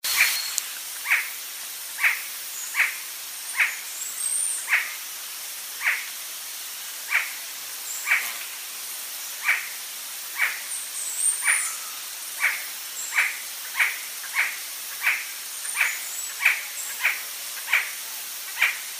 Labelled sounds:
Resplendent Quetzal (Pharomachrus mocinno)
- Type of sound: alarm call
- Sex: female
- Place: Reserva Curi-Cancha, Monteverde, Costa Rica
- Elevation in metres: 1500
- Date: 2016-07-29 12:00
- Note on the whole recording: Sitting on a horizontal bare branch about 30ft from me and about 20ft off the ground. In dense forest about 50ft off a hiking trail with a grassy field on the other side of the forest. Male (and possibly also juvenile) quetzal was flying around foraging higher in the trees nearby. This bird was just calling and preening on the branch